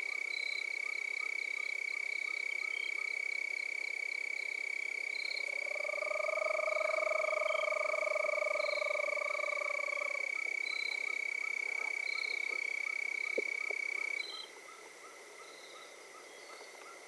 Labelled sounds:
Eastern Screech Owl (Megascops asio)
- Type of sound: song